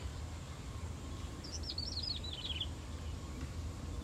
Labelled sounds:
Yellow-bellied Prinia (Prinia flaviventris)
- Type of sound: song
- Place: Meishehe Fengxiang Wetland Park, Haikou, Hainan, China
- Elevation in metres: 10
- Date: 2022-02-13 09:57